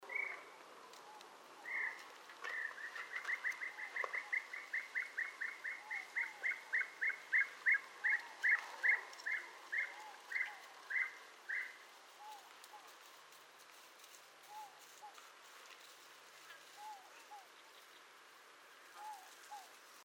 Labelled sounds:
Lesser Ground Cuckoo (Morococcyx erythropygus)
- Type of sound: call
- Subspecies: erythropygus
- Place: near Arriaga, Chiapas, Mexico
- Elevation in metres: 100
- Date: 2015-03-30 14:08